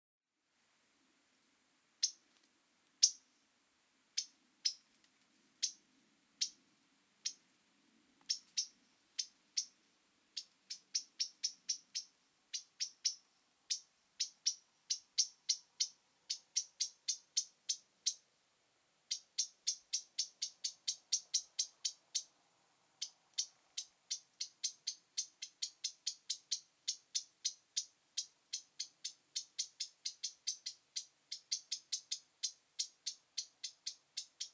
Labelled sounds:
River Warbler (Locustella fluviatilis)
- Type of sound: alarm call, call
- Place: Soomaa National Park, Tori Parish, Pärnu County, Estonia
- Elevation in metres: 20
- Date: 2014-07-15 19:30